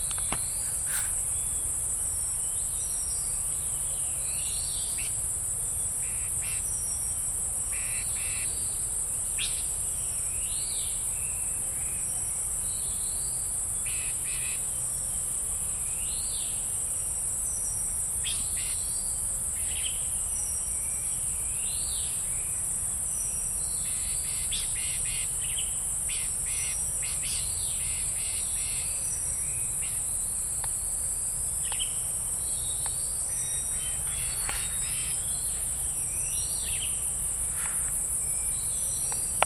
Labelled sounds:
Horsfield's Babbler (Malacocincla sepiaria)
- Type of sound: call
- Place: Cangar East Java, Indonesia
- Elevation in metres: 1580
- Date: 2016-08-30 05:30